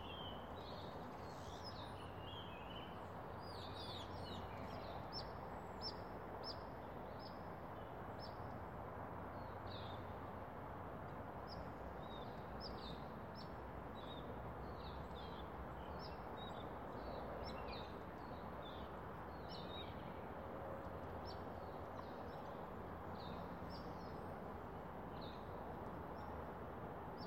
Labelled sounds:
Cinnamon-chested Bee-eater (Merops oreobates)
- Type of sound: call